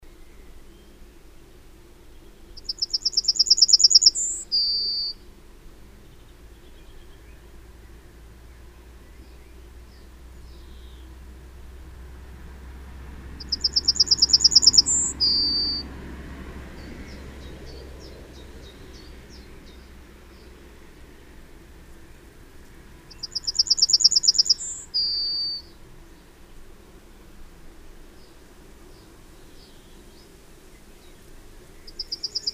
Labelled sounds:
Yellowhammer (Emberiza citrinella)
- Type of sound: song
- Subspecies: citrinella
- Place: Følle Strand, Ronde, Syddjurs Municipality, Central Denmark Region, Denmark
- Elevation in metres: 2
- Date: 2014-06-28 15:00
- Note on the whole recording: XIB dialect